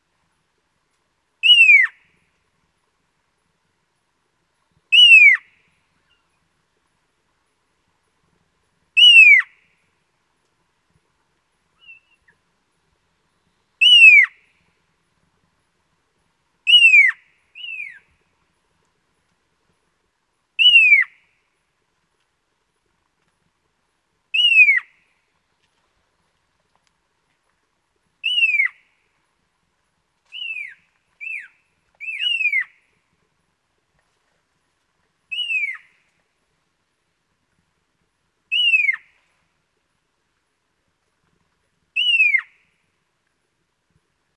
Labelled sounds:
Ocellated Tapaculo (Acropternis orthonyx)
- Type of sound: song